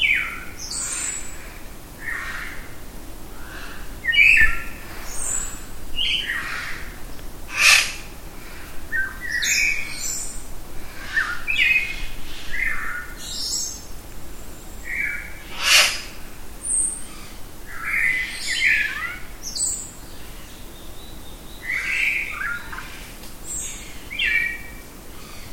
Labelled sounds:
Amami Thrush (Zoothera major)
- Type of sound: song